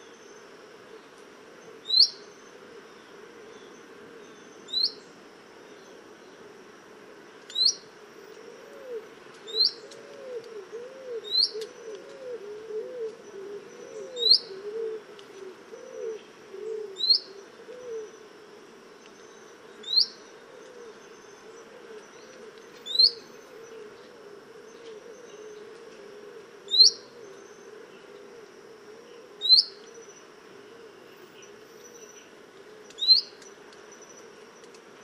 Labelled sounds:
Melanesian Whistler (Pachycephala chlorura)